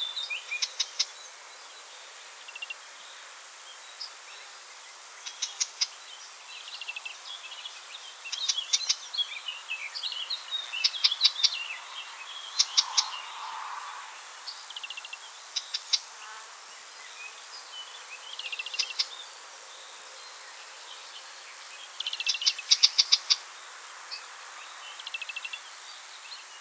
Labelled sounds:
Red-backed Shrike (Lanius collurio)